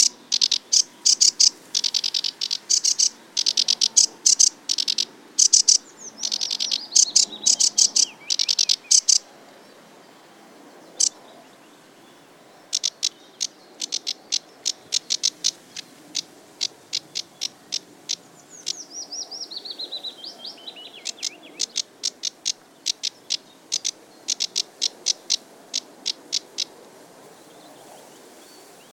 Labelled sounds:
Sedge Warbler (Acrocephalus schoenobaenus)
- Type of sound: song